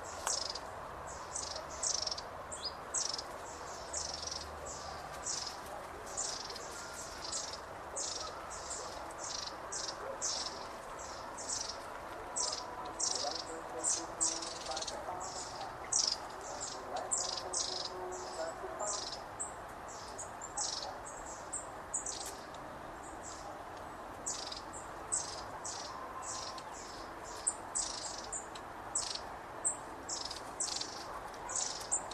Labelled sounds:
Long-tailed Tit (Aegithalos caudatus)